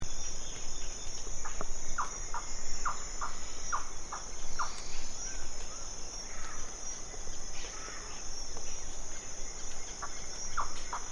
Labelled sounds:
Manu Antbird (Cercomacra manu)
- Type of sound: song
- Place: Manu Learning Center, Madre de Dios, Peru
- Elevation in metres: 500
- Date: 2011-06-17 07:10